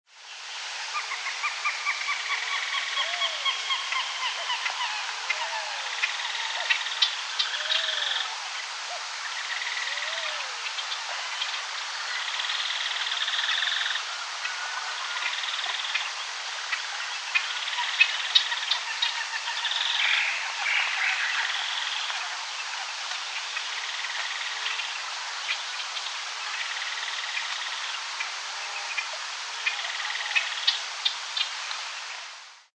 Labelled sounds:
Ticking Doradito (Pseudocolopteryx citreola)
- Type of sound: second song?
- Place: Rio Carapari, Tartagal, Salta, Argentina
- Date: 2005-09-10
- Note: From Birds Sounds of Southern South America by Lopez-Lanus (2008)